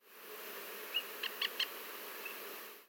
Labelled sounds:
Common Moorhen (Gallinula chloropus)
- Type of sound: nocturnal flight call
- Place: Bardanac (near Pessac), Gironde, Nouvelle-Aquitaine, France
- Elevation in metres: 30
- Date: 2021-08-17 03:30